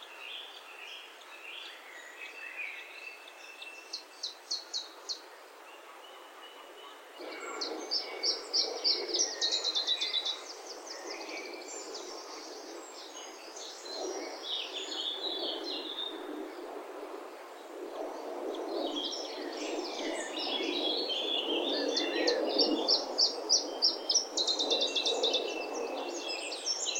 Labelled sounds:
Iberian Chiffchaff (Phylloscopus ibericus)
- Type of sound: song